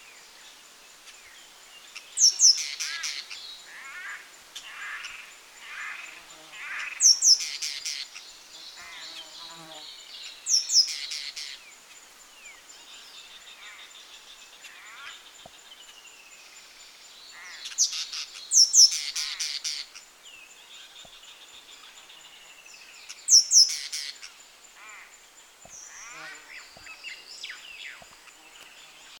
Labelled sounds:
Southern Black Tit (Melaniparus niger)
- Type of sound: call